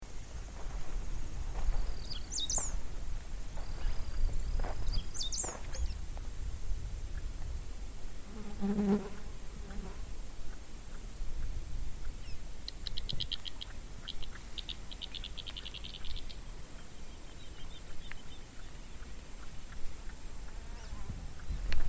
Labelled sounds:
Ibera Seedeater (Sporophila digiacomoi)
- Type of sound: call, song
- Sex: male
- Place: Estancia La Clarita, Ruta 40 entre 41 y 42, Galarza, Corrientes, Argentina
- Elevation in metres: 80
- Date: 2011-11-29 12:00
- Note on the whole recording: Ind. 19 y 20a Sporophila digiacomoi sp. nov. (Lopez-Lanus 2015). BLL 336-006. Corte original total (especimen acustico para estudio)